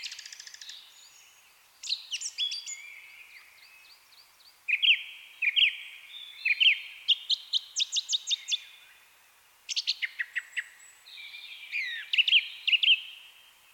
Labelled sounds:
Song Thrush (Turdus philomelos)
- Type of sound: song